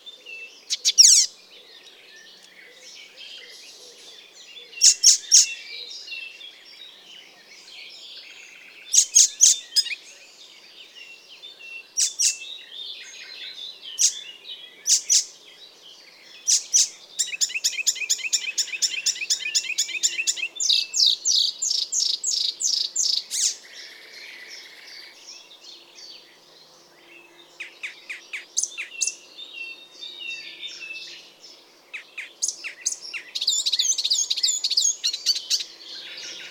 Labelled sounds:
Icterine Warbler (Hippolais icterina)
- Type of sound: song